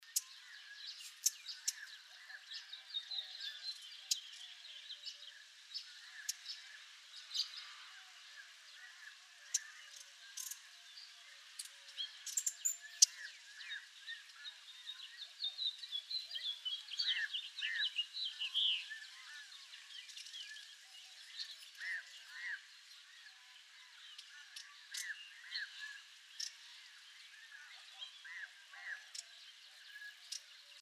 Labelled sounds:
Broad-billed Hummingbird (Cynanthus latirostris)
- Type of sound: call
- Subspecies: magicus
- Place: Alamos, Sonora, Mexico
- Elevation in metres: 300
- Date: 2018-05-14 13:05